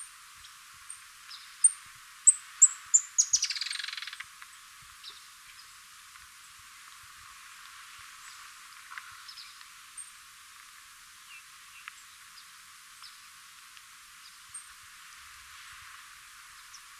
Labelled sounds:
Slender-billed Finch (Xenospingus concolor)
- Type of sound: song?